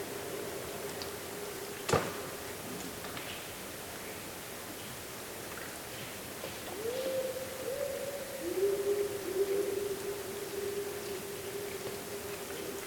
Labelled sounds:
Powerful Owl (Ninox strenua)
- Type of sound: song